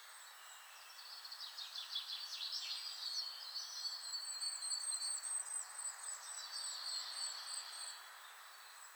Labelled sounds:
Common Firecrest (Regulus ignicapilla)
- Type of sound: call
- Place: Hov, Uppsala, Uppsala län, Sweden
- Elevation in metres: 30
- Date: 2020-05-06 10:47
- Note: Most likely not 100 % though. XC505470, XC798260